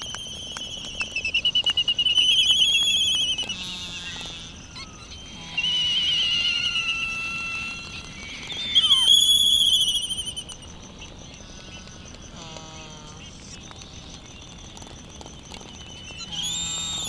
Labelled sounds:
Laysan Albatross (Phoebastria immutabilis)